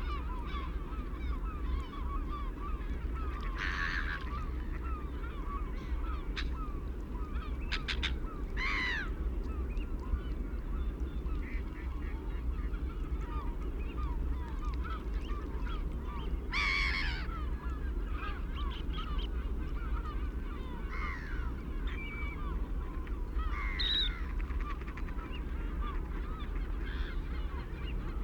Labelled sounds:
Black-headed Gull (Chroicocephalus ridibundus)